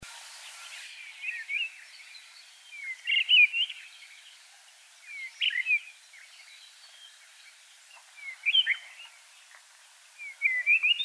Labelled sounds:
Cape Robin-Chat (Cossypha caffra)
- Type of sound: call
- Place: Ngorongoro Conservation Area (crater rim), Arusha, Tanzania
- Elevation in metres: 2200
- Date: 2011-11-14 06:52